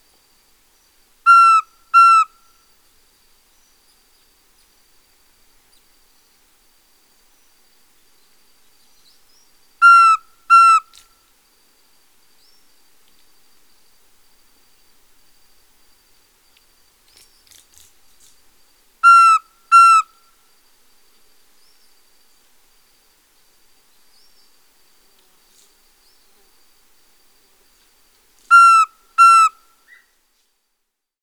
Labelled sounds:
East Brazilian Pygmy Owl (Glaucidium minutissimum)
- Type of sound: song